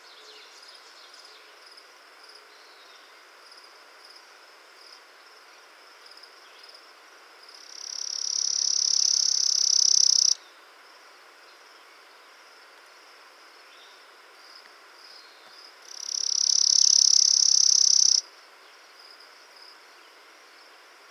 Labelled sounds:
Chipping Sparrow (Spizella passerina)
- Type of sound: call